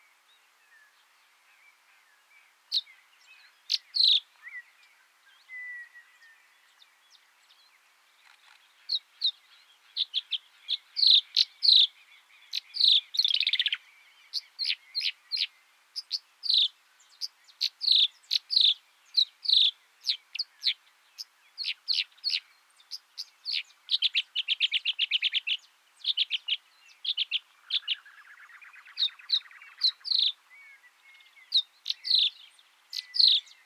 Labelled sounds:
Brown-chested Martin (Progne tapera)
- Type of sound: call, song, subsong
- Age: adult
- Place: Est. Francia, General José Ballivián, Departamento del Beni, Bolivia
- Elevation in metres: 170
- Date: 2022-09-12 06:33